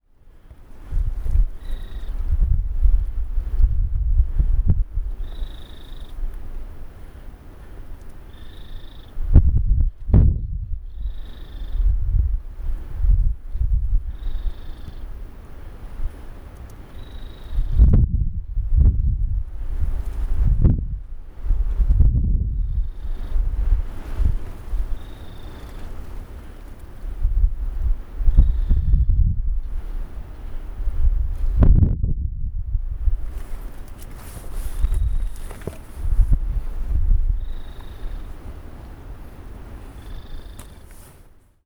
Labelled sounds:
Loja Tapaculo (Scytalopus androstictus)
- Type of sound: song
- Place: Parque Nacional Podocarpus - Cajanuma, Loja, Ecuador
- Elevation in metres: 2800
- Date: 2023-01-07 17:45